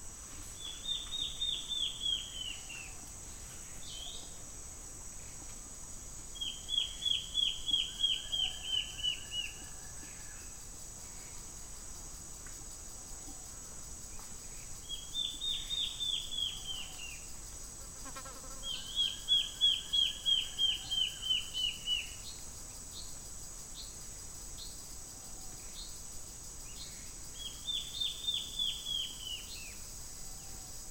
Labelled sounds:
Black-faced Antbird (Myrmoborus myotherinus)
- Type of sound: song